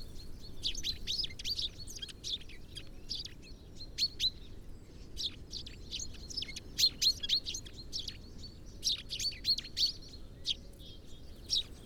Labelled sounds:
Eurasian Tree Sparrow (Passer montanus)
- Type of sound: call